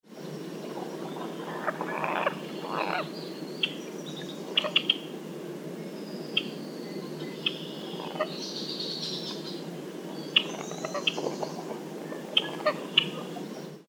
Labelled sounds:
Common Gallinule (Gallinula galeata)
- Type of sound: call
- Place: Baie-du-Febvre, Nicolet-Yamaska, Québec, Canada
- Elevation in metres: 10
- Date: 2016-06-04 06:09